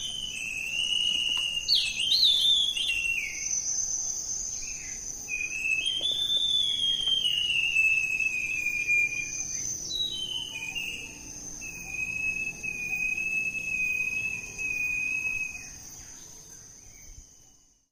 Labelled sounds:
Black Shama (Copsychus cebuensis)
- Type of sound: song